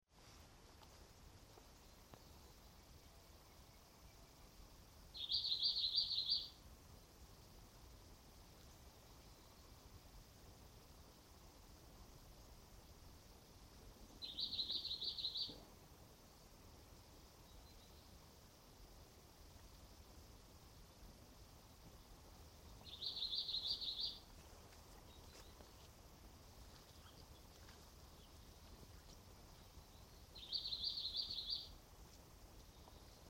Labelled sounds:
Rufous-throated Wren-Babbler (Spelaeornis caudatus)
- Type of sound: call
- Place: Lava, Darjeeling, West Bengal, India
- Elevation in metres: 1900
- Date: 2016-03-10 09:00